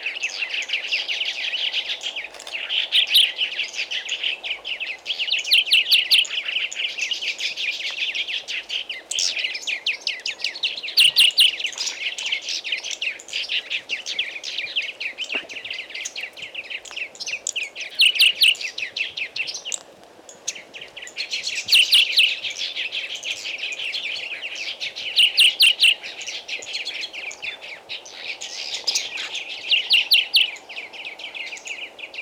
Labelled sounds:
Green-capped Eremomela (Eremomela scotops)
- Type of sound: call